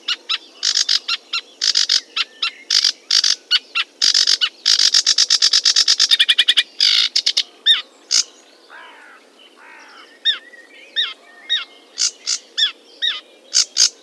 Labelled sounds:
Sedge Warbler (Acrocephalus schoenobaenus)
- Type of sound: song